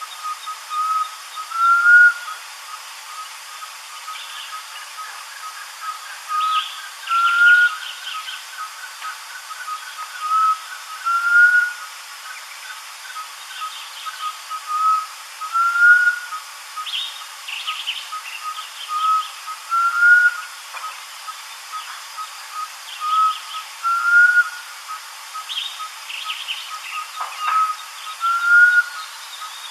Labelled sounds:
Black Cuckoo (Cuculus clamosus)
- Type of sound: song
- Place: Port Alfred (near Seafield), Western District, Eastern Cape, South Africa
- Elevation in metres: 20
- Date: 2015-09-24 07:05